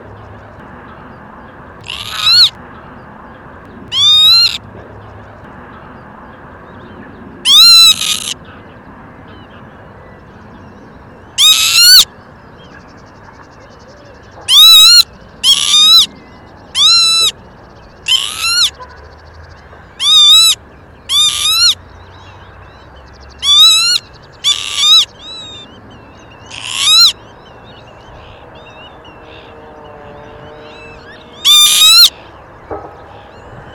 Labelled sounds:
Northern Lapwing (Vanellus vanellus)
- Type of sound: alarm call
- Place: Haastrecht, Krimpenerwaard, Zuid-Holland, Netherlands
- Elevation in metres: 0
- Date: 2021-05-01 10:00
- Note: Adult warning the young